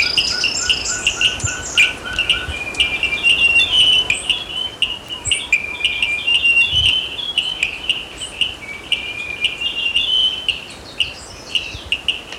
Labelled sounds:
Andean Pygmy Owl (Glaucidium jardinii)
- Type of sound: duet